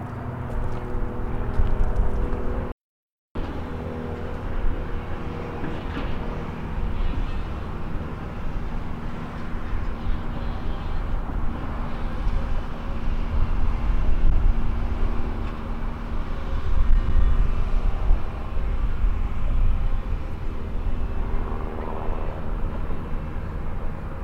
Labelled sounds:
Yellow-crowned Night Heron (Nyctanassa violacea)
- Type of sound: call